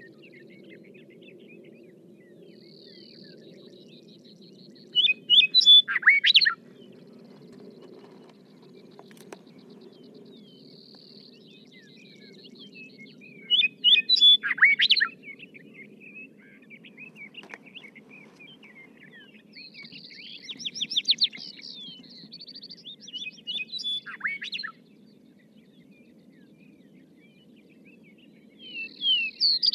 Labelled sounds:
Vesper Sparrow (Pooecetes gramineus)
- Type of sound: song